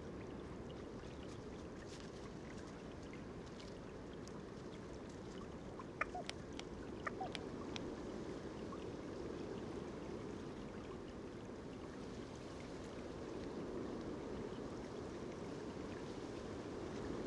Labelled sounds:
Hooded Crow (Corvus cornix)